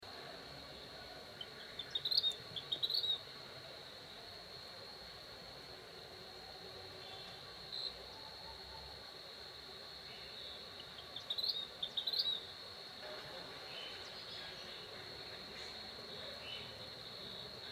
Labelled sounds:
Scarlet Flycatcher (Pyrocephalus rubinus)
- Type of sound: song
- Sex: male
- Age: adult
- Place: Fusagasugá, Cundinamarca, Barrio Manila, Colombia
- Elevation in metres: 1700
- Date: 2021-03-10 18:13
- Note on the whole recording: I eliminated 10 seconds between songs